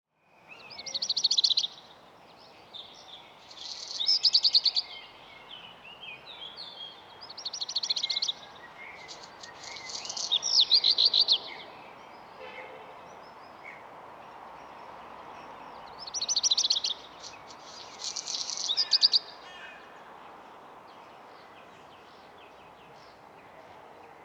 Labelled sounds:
Black Redstart (Phoenicurus ochruros)
- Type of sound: song
- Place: Keszthely, Keszthely District, Zala County, Hungary
- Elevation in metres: 110
- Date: 2023-04-25 19:45
- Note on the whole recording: Same bird as XC802709. sd702 + pro mini parabolic + pip mic + vxlr pro